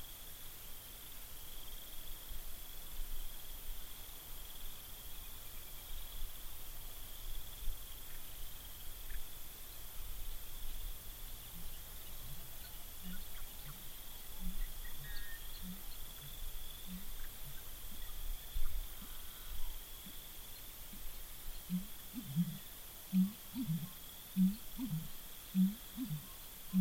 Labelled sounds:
American Bittern (Botaurus lentiginosus)
- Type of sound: pump-er-lunk